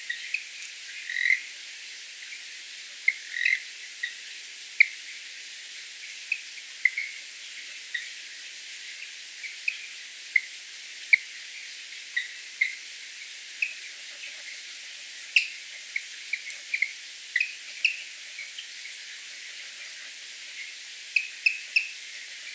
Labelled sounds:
Cliff Chirping Frog (Eleutherodactylus marnockii)
- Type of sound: advertisement call